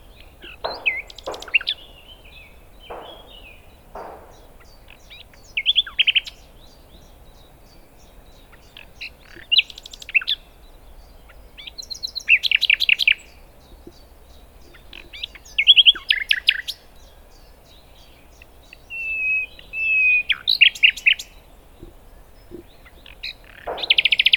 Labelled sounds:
Common Nightingale (Luscinia megarhynchos)
- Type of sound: song
- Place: Oostduinen, Meijendel, Den Haag, Netherlands
- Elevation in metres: 0
- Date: 2011-04-25 14:15